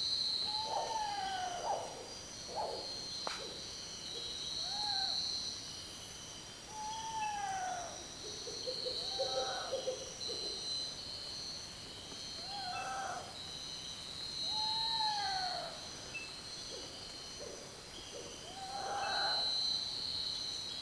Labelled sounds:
Mottled Owl (Strix virgata)